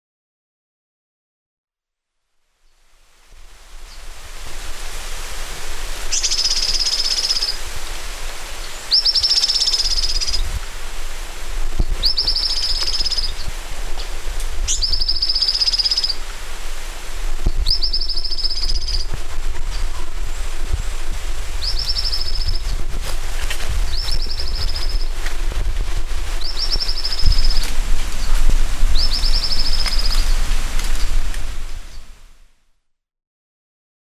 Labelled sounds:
White-lored Tyrannulet (Ornithion inerme)
- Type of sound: call
- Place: Xapuri, Acre, Brazil
- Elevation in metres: 220
- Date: 2013-06-22 12:00
- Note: Pos playback